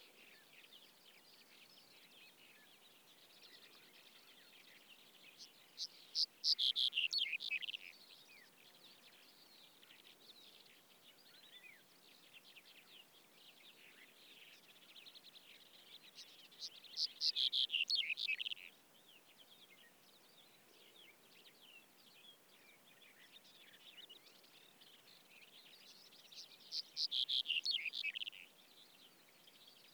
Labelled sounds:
Red-headed Bunting (Emberiza bruniceps)
- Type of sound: song